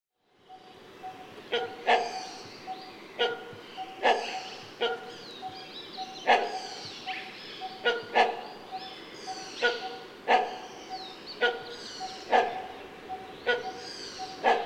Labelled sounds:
Great Hornbill (Buceros bicornis)
- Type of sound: call
- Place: Mohan area, Corbett NP buffer zone, Uttarakhand, India
- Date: 2019-04-09 07:30